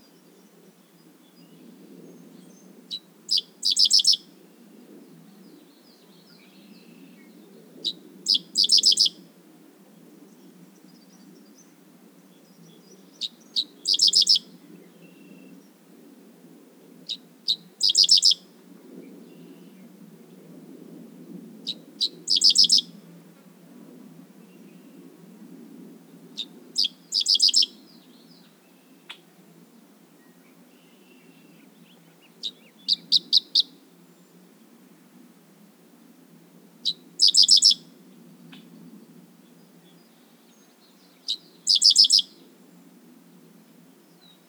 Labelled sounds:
Dickcissel (Spiza americana)
- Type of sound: song